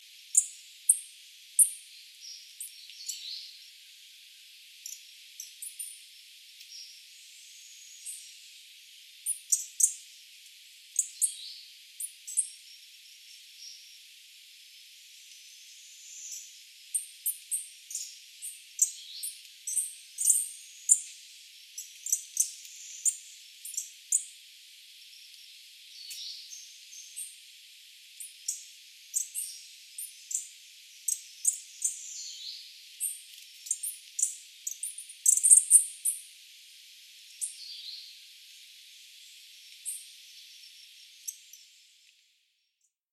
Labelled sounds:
Yellow-throated Bush Tanager (Chlorospingus flavigularis)
- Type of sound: call
- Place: Un Poco del Choco, Pichincha, Ecuador
- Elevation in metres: 1200
- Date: 2015-02-21 17:00